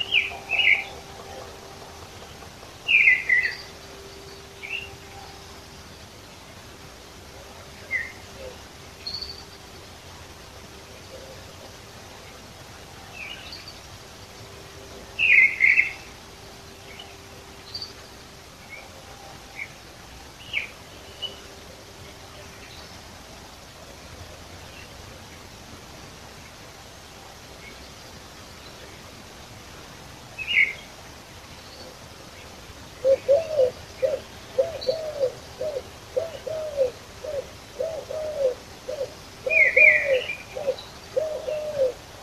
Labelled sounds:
Eurasian Collared Dove (Streptopelia decaocto)